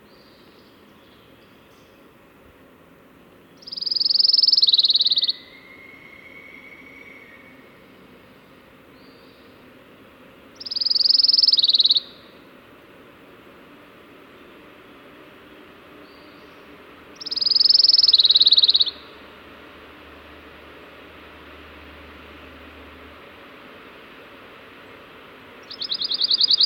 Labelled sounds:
Pine Warbler (Setophaga pinus)
- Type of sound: song
- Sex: male
- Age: adult
- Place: Cow Path Lane, Hollis, Hillsborough County, New Hampshire, United States
- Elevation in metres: 90
- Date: 2021-04-15 06:30